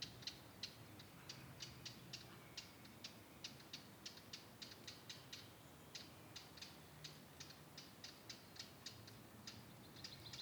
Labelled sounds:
Eurasian Blackcap (Sylvia atricapilla)